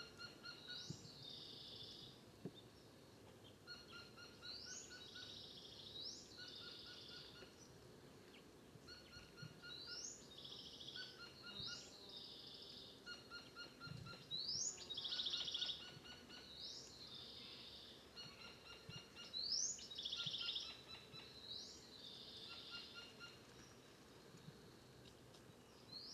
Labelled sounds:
Gila Woodpecker (Melanerpes uropygialis)